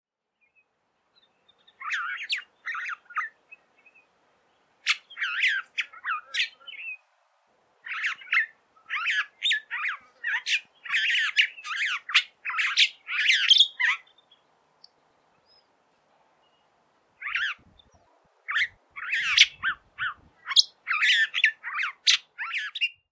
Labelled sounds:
Cape Starling (Lamprotornis nitens)
- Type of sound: song
- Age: adult
- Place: City of Matlosana (near Klerksdorp), Southern DC, North West, South Africa
- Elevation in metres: 1300
- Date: 2020-09-17 15:00
- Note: Two birds calling while foraging from fence to ground